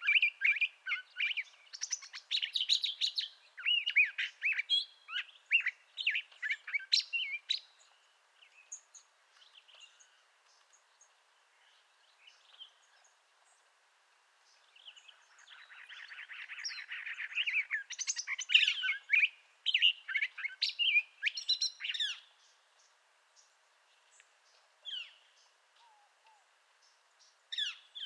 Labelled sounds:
Curve-billed Thrasher (Toxostoma curvirostre)
- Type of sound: song